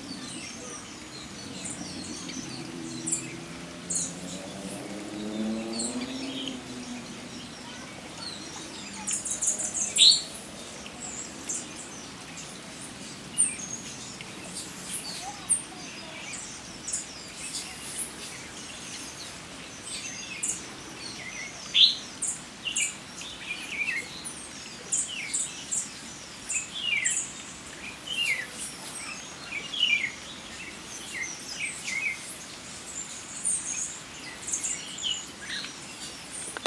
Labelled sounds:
Red Fody (Foudia madagascariensis)